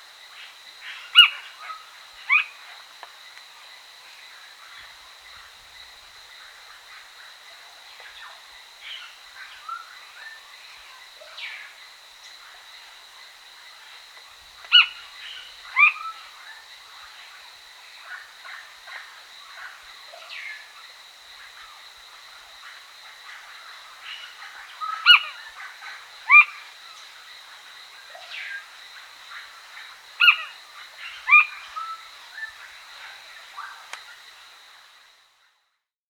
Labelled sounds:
Plain-crowned Spinetail (Synallaxis gujanensis)
- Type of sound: song